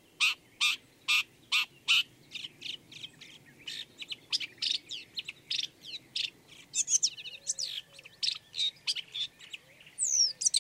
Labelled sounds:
Red-backed Shrike (Lanius collurio)